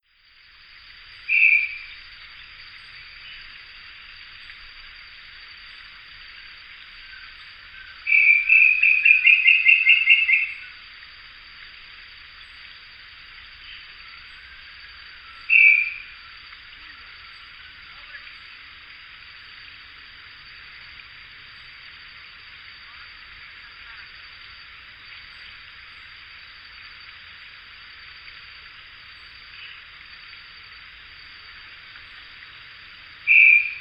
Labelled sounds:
Brown Tinamou (Crypturellus obsoletus)
- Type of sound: song
- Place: Salseiro, Vidal Ramos, Santa Catarina, Brazil
- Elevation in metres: 450
- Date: 2010-12-18